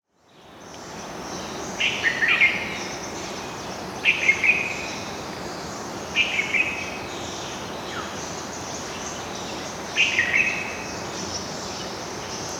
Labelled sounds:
Red-vented Bulbul (Pycnonotus cafer)
- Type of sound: song
- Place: Bardiya National Park, Bardiya, Lumbini Province, Nepal
- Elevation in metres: 170
- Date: 2023-02-28 11:00